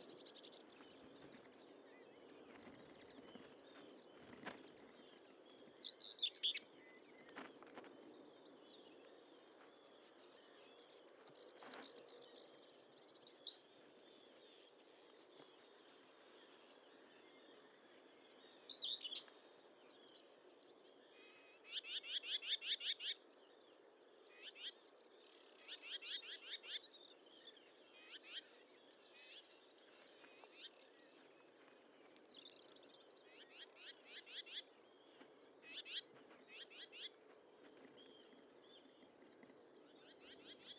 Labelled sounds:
Common Whitethroat (Curruca communis)